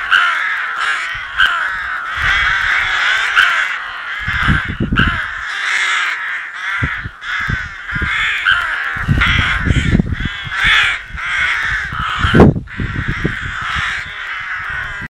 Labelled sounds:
Rook (Corvus frugilegus)